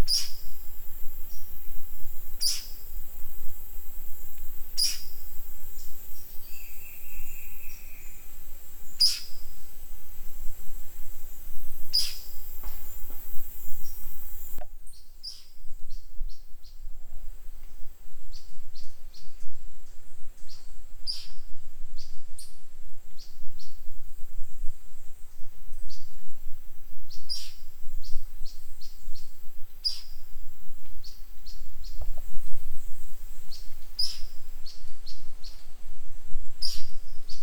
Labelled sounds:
Plain-brown Woodcreeper (Dendrocincla fuliginosa)
- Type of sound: song